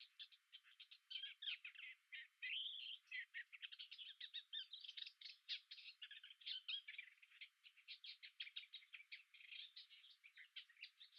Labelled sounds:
Thick-billed Warbler (Arundinax aedon)
- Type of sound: subsong